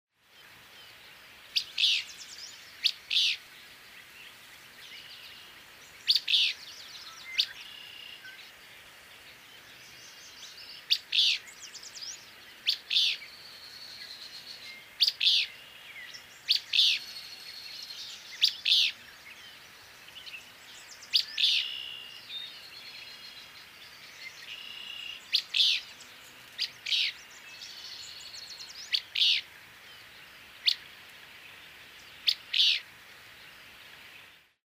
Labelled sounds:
Willow Flycatcher (Empidonax traillii)
- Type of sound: song
- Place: Magee Marsh, Ohio, United States
- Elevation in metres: 170
- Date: 2012-05-10 11:56